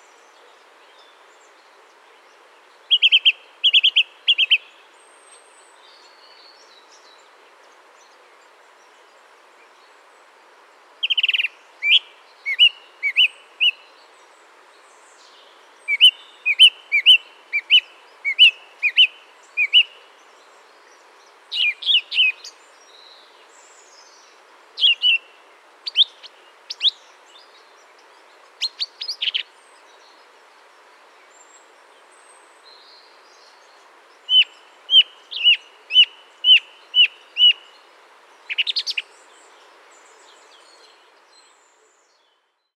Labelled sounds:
Song Thrush (Turdus philomelos)
- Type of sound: song